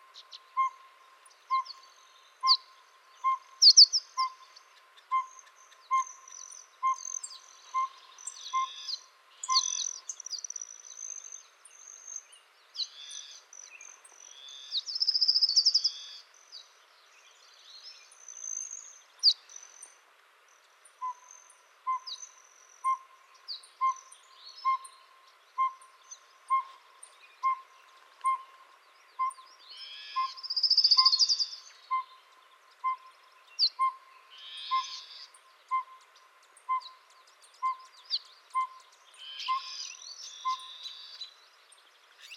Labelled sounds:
Northern Pygmy Owl (Glaucidium californicum)
- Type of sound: song